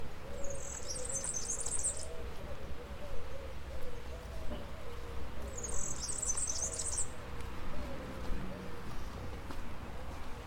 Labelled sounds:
European Serin (Serinus serinus)
- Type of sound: call, song
- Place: Baix Camp (near Cambrils), Tarragona, Catalunya, Spain
- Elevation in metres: 0
- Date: 2020-06-08 09:00